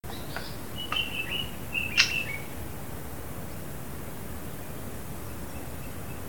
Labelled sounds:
African Paradise Flycatcher (Terpsiphone viridis)
- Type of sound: song
- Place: Kastanjeberg, Stellenbosch, Cape Winelands, Western Cape, South Africa
- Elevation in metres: 260
- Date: 2016-01-12 08:00